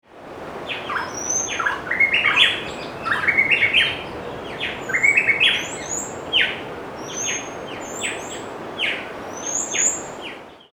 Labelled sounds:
Polynesian Wattled Honeyeater (Foulehaio carunculatus)
- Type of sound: song
- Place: Fituta, Manu'a, United States
- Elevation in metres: 500
- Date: 2014-02-01 11:00
- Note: Commonest song of the species